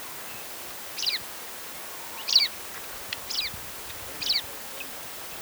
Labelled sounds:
Tawny Pipit (Anthus campestris)
- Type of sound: flight call
- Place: Tal, Kutch, Gujarat, India
- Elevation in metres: 0
- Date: 2012-02-20 10:00